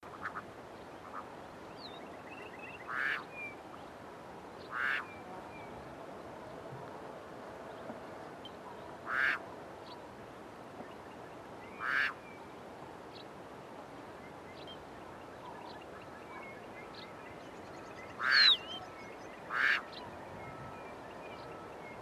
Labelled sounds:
Yellow-billed Duck (Anas undulata)
- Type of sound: call
- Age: adult
- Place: Makana Local Municipality, Western District, Eastern Cape, South Africa
- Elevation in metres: 600
- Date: 2020-02-23 08:00
- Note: Duck seen calling from a seasonal pan in the early morning in mid summer